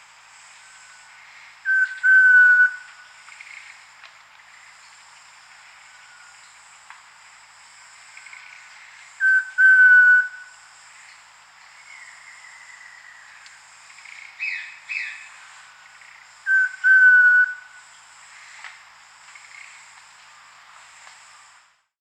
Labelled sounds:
Ochre-striped Antpitta (Grallaria dignissima)
- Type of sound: song